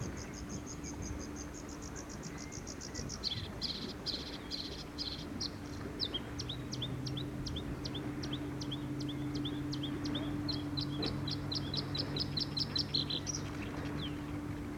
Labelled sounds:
Bluethroat (Luscinia svecica)
- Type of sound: song